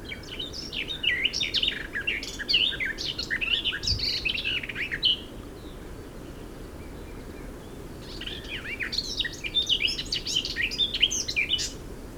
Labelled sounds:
Garden Warbler (Sylvia borin)
- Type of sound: song